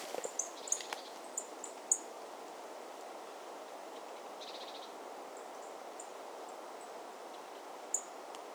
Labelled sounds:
Rustic Bunting (Emberiza rustica)
- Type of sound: call
- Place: Holmögadd, Västerbottens län, Sweden
- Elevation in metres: 0
- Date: 2018-09-09 09:00